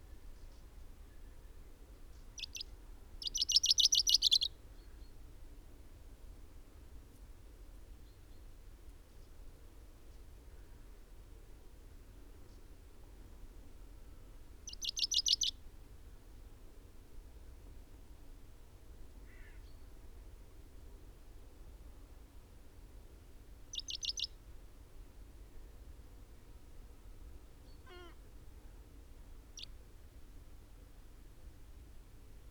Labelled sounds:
Common Chaffinch (Fringilla coelebs)